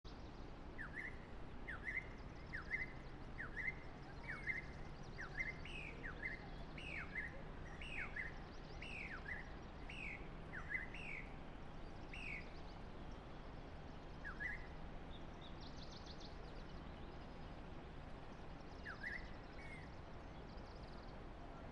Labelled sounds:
Black-streaked Scimitar Babbler (Erythrogenys gravivox)
- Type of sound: song
- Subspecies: cowensae
- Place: Aba Zangzuqiangzuzizhizhou, Sichuan Sheng, China
- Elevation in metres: 1800
- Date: 2016-05-28 17:00